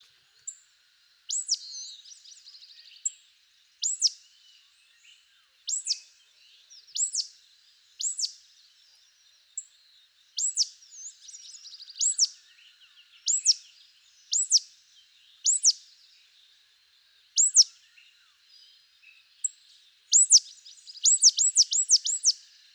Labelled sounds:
Bridled Sparrow (Peucaea mystacalis)
- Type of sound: song
- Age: adult
- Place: San Pablo Etla, Oaxaca, Mexico
- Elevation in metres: 1700
- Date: 2021-06-04 07:30
- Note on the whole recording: wildrtronics mono amplified Tascam Dr05